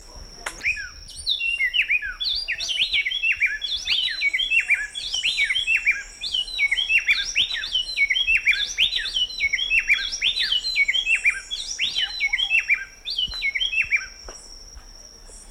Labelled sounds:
Sooty-headed Wren (Pheugopedius spadix)
- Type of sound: song
- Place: Darien Cana 600 -, Panama
- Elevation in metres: 1700
- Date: 1995-04-15 06:15